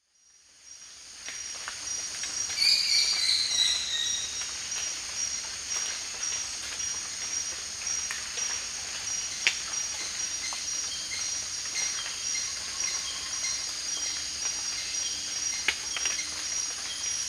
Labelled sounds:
Maroon Woodpecker (Blythipicus rubiginosus)
- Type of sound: song
- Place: Lower Kinabatangan River, Sabah, Borneo, Malaysia
- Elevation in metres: 10
- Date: 2012-11-14 08:30